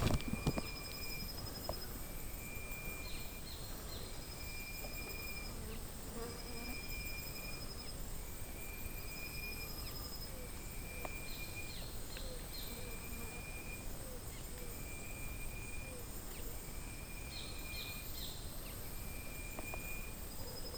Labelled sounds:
Solomons Monarch (Symposiachrus barbatus)
- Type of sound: call
- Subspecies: malaitae
- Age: adult
- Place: Haodaikirio Homestay, Letei, Kwaimela - Radefasu, Malaita Province, Solomon Islands
- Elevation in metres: 380
- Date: 2023-09-14 07:30
- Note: Very local, hard to see, and very different to the nominate, Malaita Monarch would be better